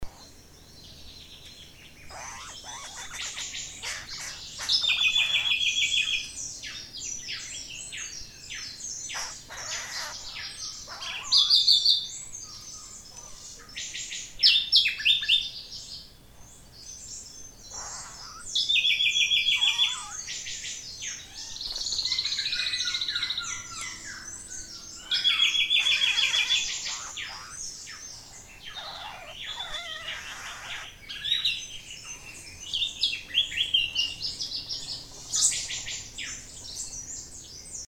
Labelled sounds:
White-winged Robin (Peneothello sigillata)
- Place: Kumul Lodge, Enga province, Papua New Guinea
- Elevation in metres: 2800
- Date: 2019-07-27 05:30
- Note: Same setup as recording XC671480, and considered to be same bird